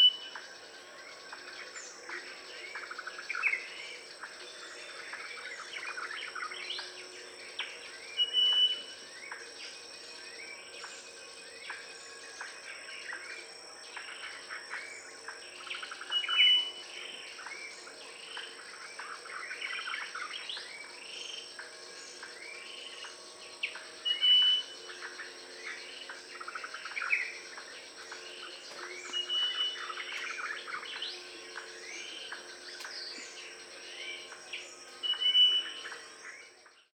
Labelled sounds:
Blackcap Illadopsis (Illadopsis cleaveri)
- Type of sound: song